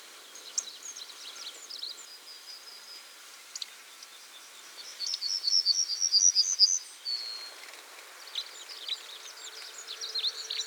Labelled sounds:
Pine Bunting (Emberiza leucocephalos)
- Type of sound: flight call
- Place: Kabansky District, Buryatiya Republits, Russian Federation
- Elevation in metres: 460
- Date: 2019-06-22 05:00